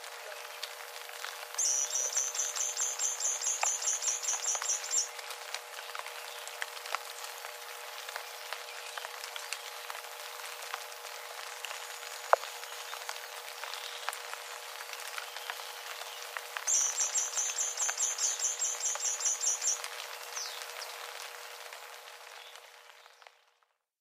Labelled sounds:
White-throated Hummingbird (Leucochloris albicollis)
- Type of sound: song
- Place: Pico da Caledônia, Nova Friburgo, RJ, Brazil
- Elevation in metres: 1300
- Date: 2015-10-01 14:45